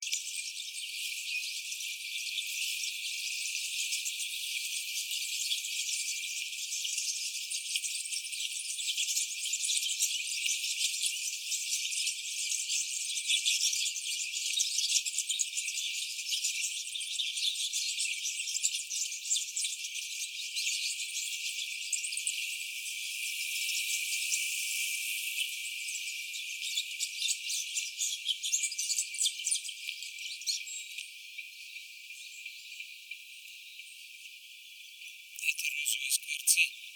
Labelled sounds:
Rosy Starling (Pastor roseus)
- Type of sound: call, song
- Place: Tashkent, Tashkent Province, Uzbekistan
- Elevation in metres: 440
- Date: 2014-05-06 14:00